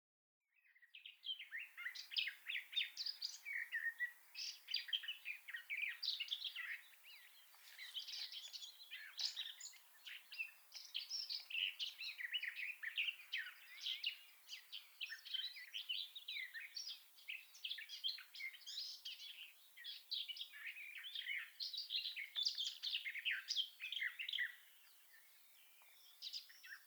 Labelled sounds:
Garden Warbler (Sylvia borin)
- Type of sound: song
- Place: Helgøya, Ringsaker, Hedmark, Norway
- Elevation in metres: 280
- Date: 2016-05-27 08:45